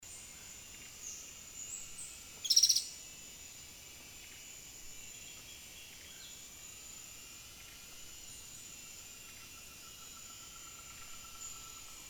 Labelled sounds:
Slaty-winged Foliage-gleaner (Philydor fuscipenne)
- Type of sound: call
- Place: Carepa, Antioquia-Finca la Alborada, Colombia
- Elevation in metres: 850
- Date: 2018-02-06 15:00